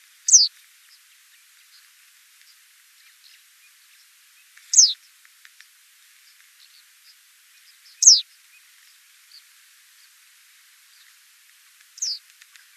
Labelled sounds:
Pallas's Reed Bunting (Emberiza pallasi)
- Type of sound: call
- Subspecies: lydiae
- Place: Erkhee Nuur, Mongolia
- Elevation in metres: 834
- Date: 2010-08-01 17:00
- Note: Very rare recording! Ssp. lydiae (Mongolian Bunting) is a potential split